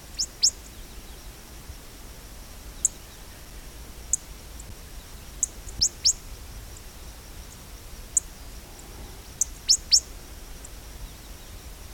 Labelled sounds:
Pampa Finch (Embernagra platensis)
- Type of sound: call